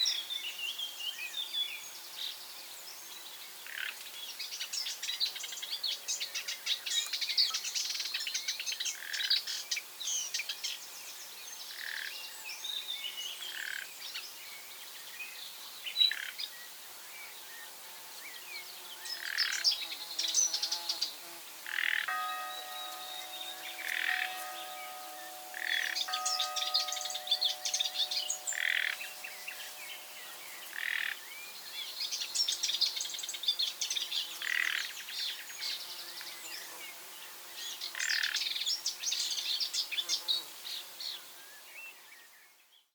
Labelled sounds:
Eastern Subalpine Warbler (Curruca cantillans)
- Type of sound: subsong